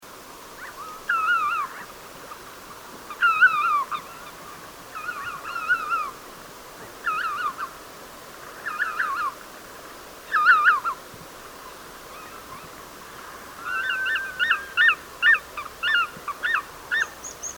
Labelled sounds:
Lesser White-fronted Goose (Anser erythropus)
- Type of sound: call
- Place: Porsanger, Finnmark, Norway
- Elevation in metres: 0
- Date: 2015-05-15 17:00
- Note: Sounds from a resting and feeding flock of 12 birds